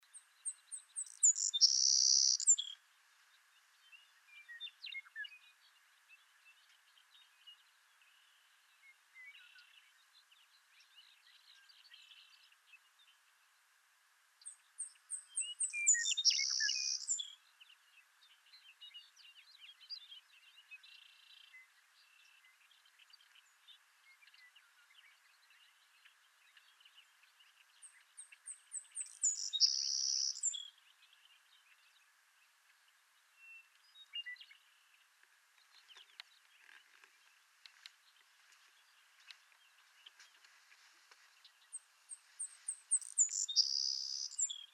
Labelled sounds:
Savannah Sparrow (Passerculus sandwichensis)
- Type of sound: song
- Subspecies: nevadensis
- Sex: male
- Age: adult
- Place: Lamoille, Elko County, Nevada, United States
- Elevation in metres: 1700
- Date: 2018-06-12 08:21
- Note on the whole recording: not sure if this is the same individual I just recorded (XC574944)